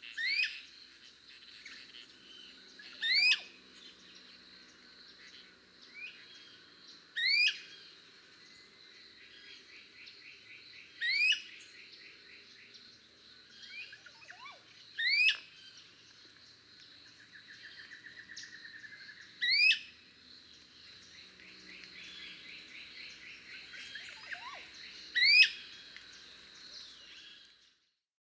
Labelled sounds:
Great Crested Flycatcher (Myiarchus crinitus)
- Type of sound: call